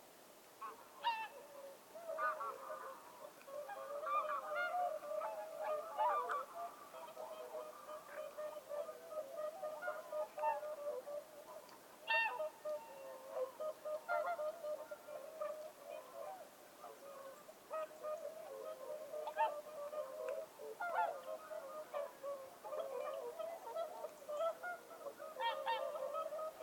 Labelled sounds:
Whooper Swan (Cygnus cygnus)